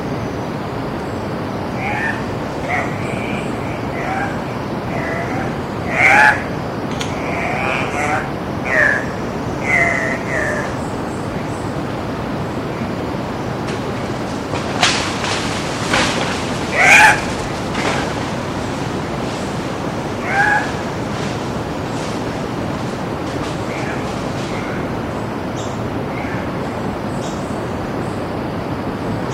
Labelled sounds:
Andean Cock-of-the-rock (Rupicola peruvianus)
- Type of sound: calling at lek